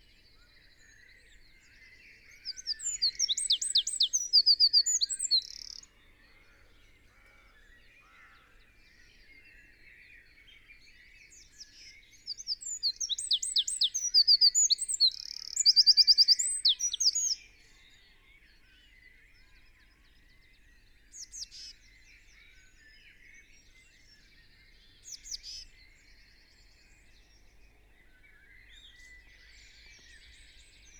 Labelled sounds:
Eurasian Wren (Troglodytes troglodytes)
- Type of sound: song